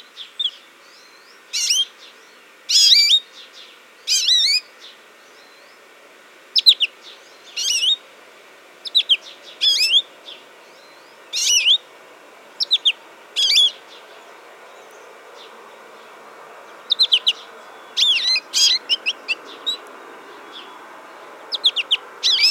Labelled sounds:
American Goldfinch (Spinus tristis)
- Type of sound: song